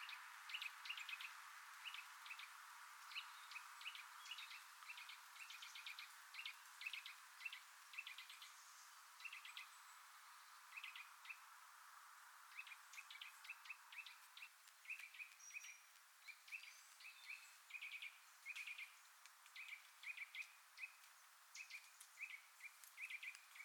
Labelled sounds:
Eurasian Nuthatch (Sitta europaea)